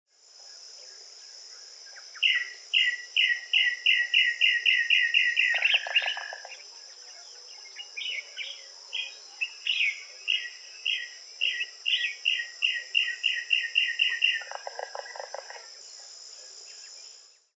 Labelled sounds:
White-winged Swamp Warbler (Bradypterus carpalis)
- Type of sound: song
- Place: Queen Elizabeth National Park, Bushenyi, Western Region, Uganda
- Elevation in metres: 950
- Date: 2015-03-03 06:43